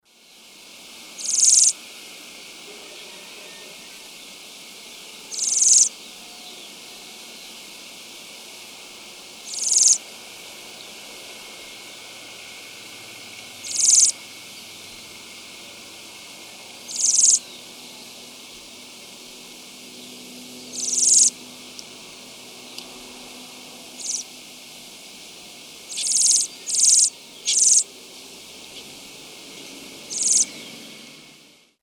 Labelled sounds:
Ash-breasted Sierra Finch (Geospizopsis plebejus)
- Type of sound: song
- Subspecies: ocularis
- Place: Pichincha: 2 km E of Calacalí, Ecuador
- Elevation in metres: 2800